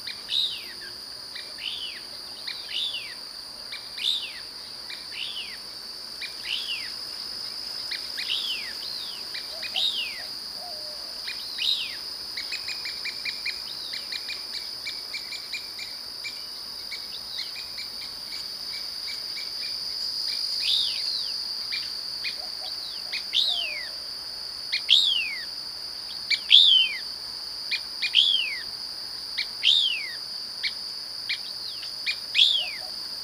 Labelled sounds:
Couch's Kingbird (Tyrannus couchii)
- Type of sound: song